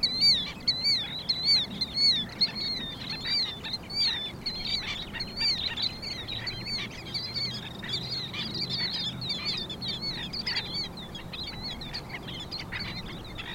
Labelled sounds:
Killdeer (Charadrius vociferus)
- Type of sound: call